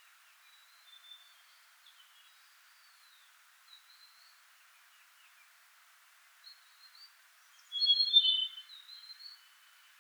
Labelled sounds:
White-tailed Robin (Myiomela leucura)
- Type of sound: song